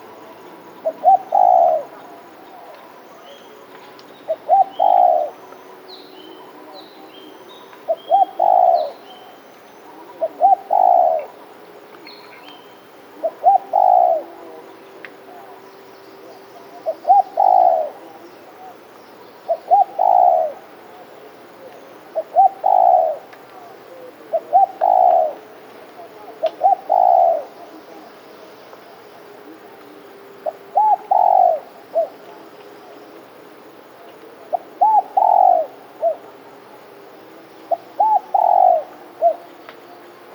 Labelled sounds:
Spotted Dove (Spilopelia chinensis)
- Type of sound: song